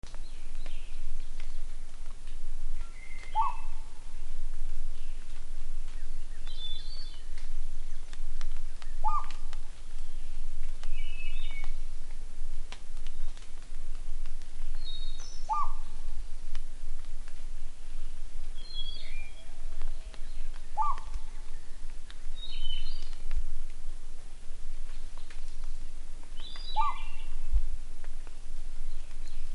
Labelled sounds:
Blue-throated Motmot (Aspatha gularis)
- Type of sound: song
- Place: km 14 Chanal Road, NE San Cristobal, Chiapas, Mexico
- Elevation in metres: 2300
- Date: 2007-06-17 07:45